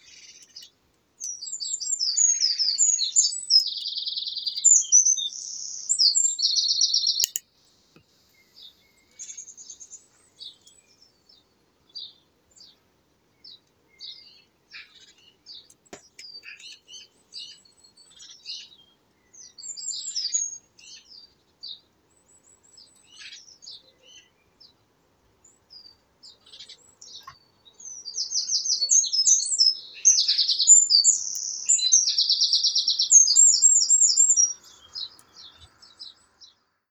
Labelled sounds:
Eurasian Wren (Troglodytes troglodytes)
- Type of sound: song